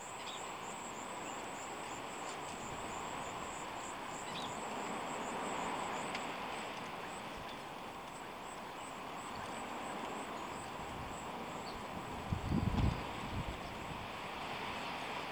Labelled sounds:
Maracaibo Tody-Flycatcher (Todirostrum viridanum)